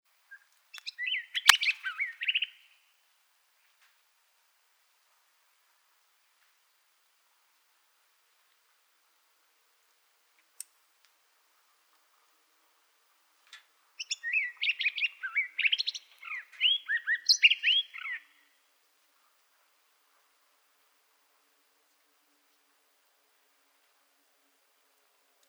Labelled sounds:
Curve-billed Thrasher (Toxostoma curvirostre)
- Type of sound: call, song
- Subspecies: celsum
- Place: Portal, Arizona, United States
- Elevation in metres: 1400
- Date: 2013-05-14 19:27